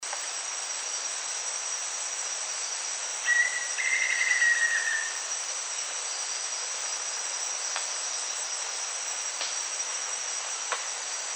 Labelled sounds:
Black-faced Antthrush (Formicarius analis)
- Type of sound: song
- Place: Sajta, Cochabamba, Bolivia
- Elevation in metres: 240
- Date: 1991-12-02 07:10
- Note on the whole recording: Well, playback was used actually by using this recording. This is probably my most historic recording, with an impact that I did not foresee nor intended. Mark that this is my 1194th recording contribution to XC. That number will not ring a bell with anyone, however, it is also the number of recordings that Sjoerd Mayer left behind for us here at XC. So this one gets posted to commemorate him and his bird audio legacy. The recording is special and a very vivid memory. Sjoerd and I were birding the trails near Sajta this one morning, and we picked up the antthrush. I recorded it on my silly handheld Sony tape recorder, a cheap device, but an engineer's marketing mistake because it gave quite remarkable quality. (WHich has suffered somewhat on tape in storage in the 28 years since.) Upon playback, the bird came in, came close, ... came onto the trail between Sjoerd and me. Sat still, trying to decide where that sound just now came from. Then, quietly hopped on. It wouldn't return for a second request from us. In the years since then, Sjoerd always told me that this was the moment he snapped into becoming a bird recorder. Patient, persistent, with incredible intensity, never giving up on audio puzzles, which in those pre-XC times were much more challenging than nowadays. Sjoerd was an amateur ornithologist of the pure type. Yes, he had done the Phillippines as well as Nepal on the bird trail, and by himself. But his love for bird sounds was born in Sajta. Just a few minutes after this track was recorded. Man, am I happy to share this one! See full trip report